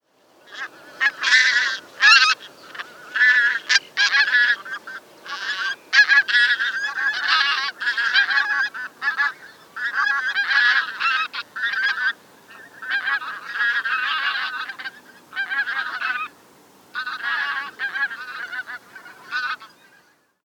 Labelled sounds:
Pink-footed Goose (Anser brachyrhynchus)
- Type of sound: flight call
- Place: Eidsbotn, Levanger, Nord-Trøndelag, Norway
- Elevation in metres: 0
- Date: 2016-04-12 13:00